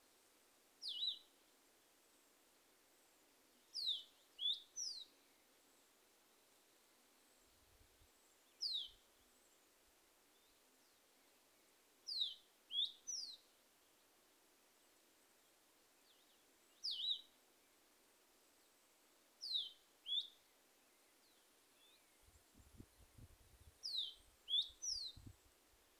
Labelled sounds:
Slaty Brushfinch (Atlapetes schistaceus)
- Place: El Guayabo (Neira, Caldas), Colombia
- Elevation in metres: 3400
- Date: 2024-02-28 06:20
- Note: El mismo individuo de la grabación XC883413